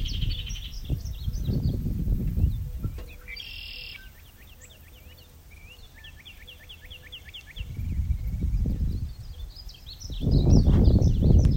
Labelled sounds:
Yellow-breasted Chat (Icteria virens)
- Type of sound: song